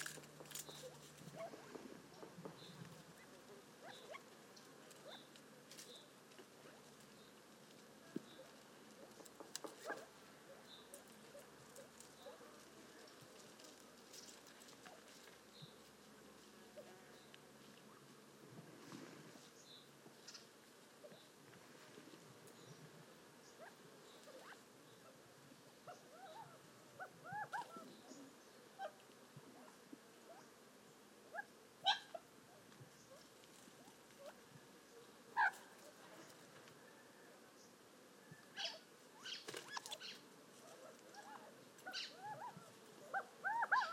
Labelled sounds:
Gambel's Quail (Callipepla gambelii)
- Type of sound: call